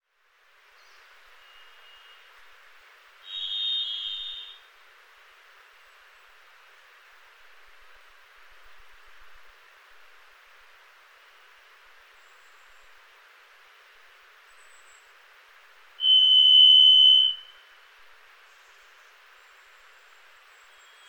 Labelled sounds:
Varied Thrush (Ixoreus naevius)
- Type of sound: song
- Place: Cameron Creek, Waterton Lakes NP, Alberta, Canada
- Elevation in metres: 1645
- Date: 2008-06-23 08:13
- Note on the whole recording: To preserve the pacing of these songs, intervals have not been shortened. Stream noise filtered out